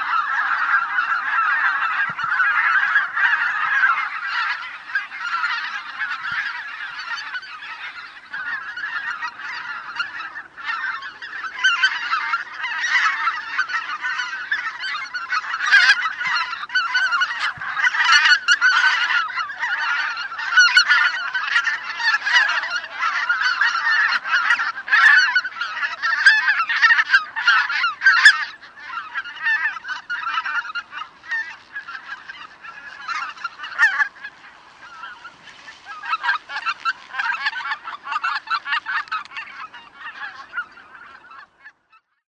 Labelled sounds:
Greater White-fronted Goose (Anser albifrons)
- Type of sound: call